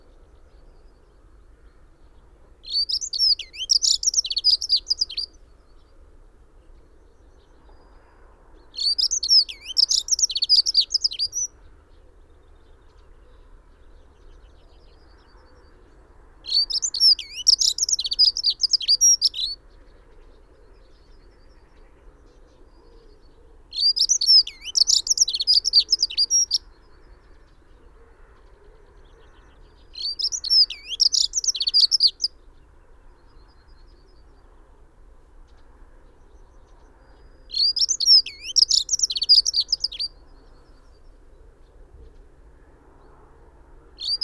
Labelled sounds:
Dunnock (Prunella modularis)
- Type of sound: song
- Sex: male
- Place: Ryedale District (near Helperthorpe), North Yorkshire, England, United Kingdom
- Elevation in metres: 80
- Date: 2014-03-05 06:39
- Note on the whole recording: Dunnock song ... not filtered ... parabolic ... traffic noise